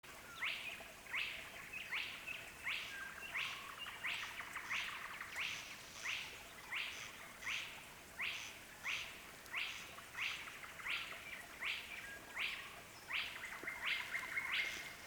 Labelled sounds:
Spotted Crake (Porzana porzana)
- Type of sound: song
- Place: Petropavlovo, Kilemarskiy Rayon, Respublika Mariy El, Russian Federation
- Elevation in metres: 90
- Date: 2018-05-16 20:00